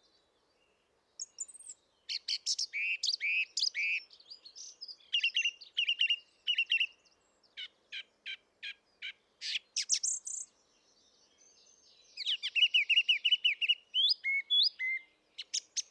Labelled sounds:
Song Thrush (Turdus philomelos)